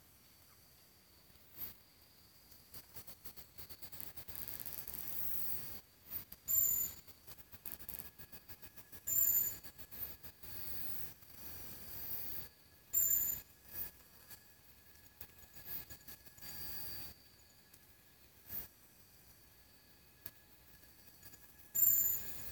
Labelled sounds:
Sulawesi Dwarf Kingfisher (Ceyx fallax)
- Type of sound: call